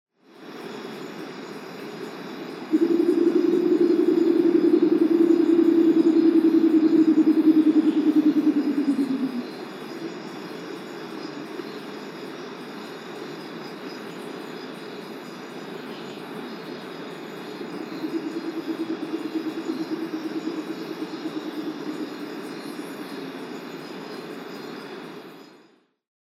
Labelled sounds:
Papuan Frogmouth (Podargus papuensis)
- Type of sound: call?
- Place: Near Idam village, West Sepik Province, Papua New Guinea
- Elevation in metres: 115
- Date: 2017-12-10 02:30
- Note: Rolling trill, similar to but much deeper than that of P. ocellatus